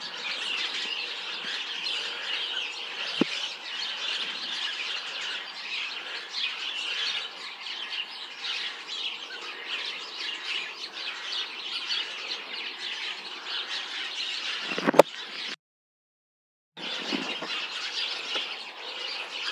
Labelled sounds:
House Sparrow (Passer domesticus)
- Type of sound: call, song
- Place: Bobingen / Schwettinger -in Bayern, Germany
- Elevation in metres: 516
- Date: 2020-09-10 07:30
- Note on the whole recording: in small town habitat ..near a park .. a flock of Passer domesticus were perched in a big bush infront an {older} house ....when i tried to go closer they stopped singing...and started 2 minutes later, only this inhibited sound XC589497